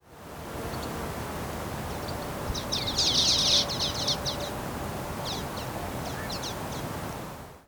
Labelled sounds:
Common Waxbill (Estrilda astrild)
- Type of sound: call, flight call
- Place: Luz de Tavira, Tavira, Faro, Portugal
- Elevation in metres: 0
- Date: 2020-01-17 14:36